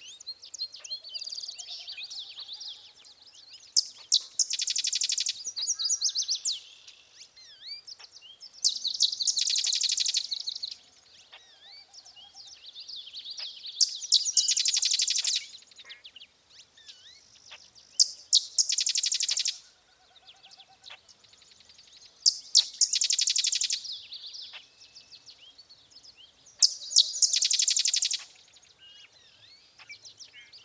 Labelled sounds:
Sedge Wren (Cistothorus stellaris)
- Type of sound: song